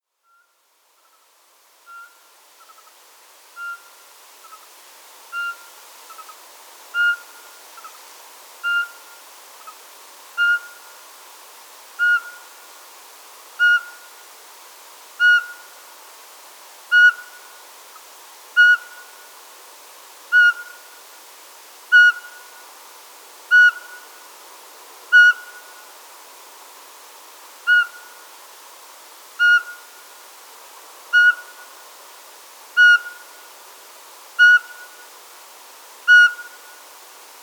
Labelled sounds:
Eurasian Pygmy Owl (Glaucidium passerinum)
- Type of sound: song
- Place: Tromsdalen, Verdal, Nord-Trøndelag, Norway
- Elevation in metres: 260
- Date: 2017-01-27 16:30